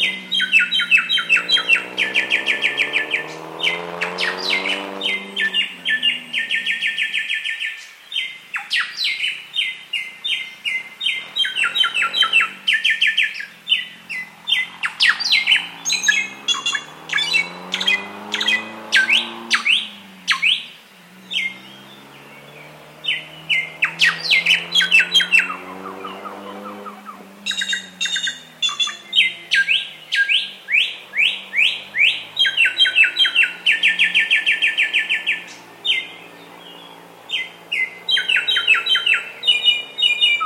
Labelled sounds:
Bare-throated Whistler (Pachycephala nudigula)
- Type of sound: song